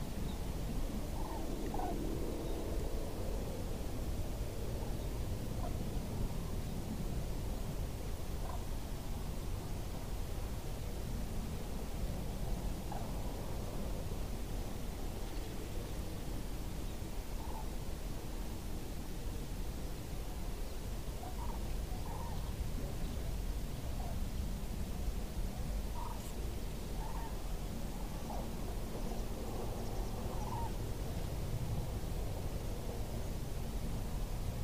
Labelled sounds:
Common Crane (Grus grus)
- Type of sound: flight call